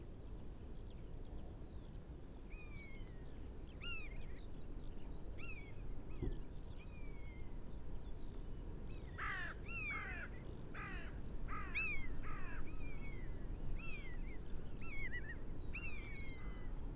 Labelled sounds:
Common Buzzard (Buteo buteo)
- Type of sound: call, flight call
- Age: adult
- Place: Ryedale District, (near Helperthorpe), North Yorkshire, England, United Kingdom
- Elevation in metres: 90
- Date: 2021-03-12 07:37
- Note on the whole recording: Buzzard call ... dpa 4060s in parabolic to Zoom H5 ... not edited ... background noise ... two birds